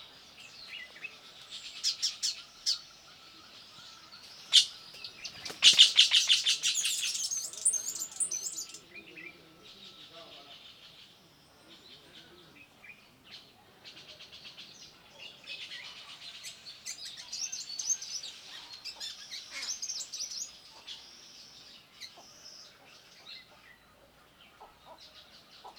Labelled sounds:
Beautiful Sunbird (Cinnyris pulchellus)
- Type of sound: song